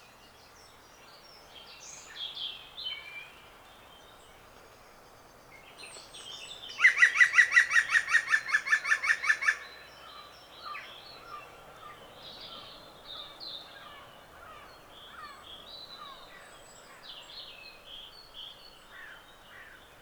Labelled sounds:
European Green Woodpecker (Picus viridis)
- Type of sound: song